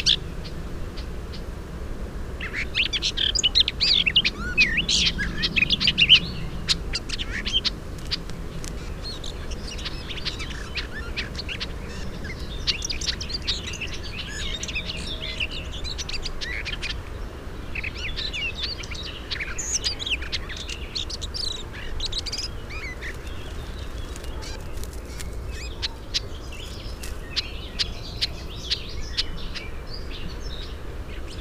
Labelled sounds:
Garden Warbler (Sylvia borin)
- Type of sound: subsong